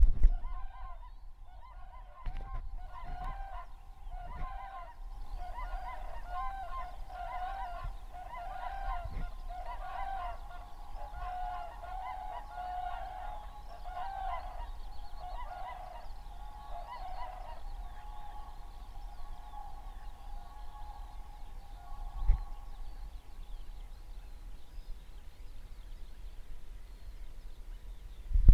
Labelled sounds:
Common Crane (Grus grus)
- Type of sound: alarm call, call
- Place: Gmina Rydzyna, leszczyński, wielkopolskie, Poland
- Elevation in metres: 80
- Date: 2017-03-17 06:00